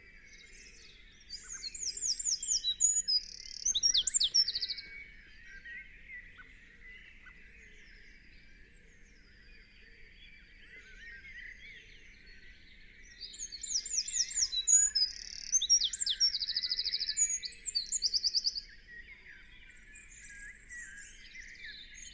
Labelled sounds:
Eurasian Wren (Troglodytes troglodytes)
- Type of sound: song